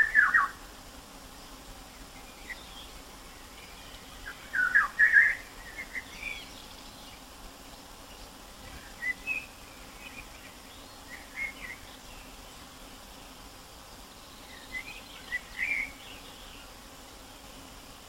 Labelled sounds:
Eurasian Golden Oriole (Oriolus oriolus)
- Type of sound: song